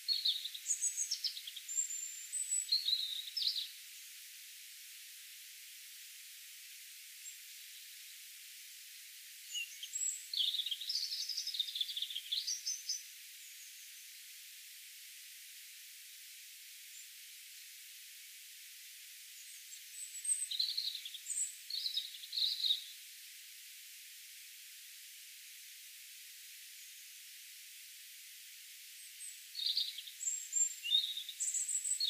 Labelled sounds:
European Robin (Erithacus rubecula)
- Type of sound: song